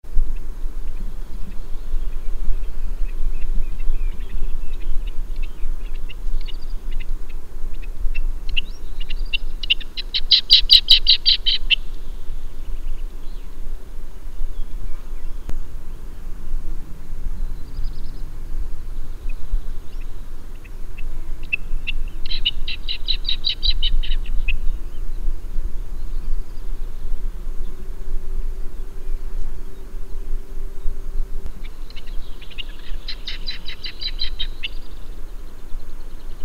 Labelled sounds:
Rock Partridge (Alectoris graeca)
- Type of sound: song
- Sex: male
- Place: Stelvio National Park, Brescia, Lombardy, Italy
- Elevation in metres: 1900
- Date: 2014-06-10 10:00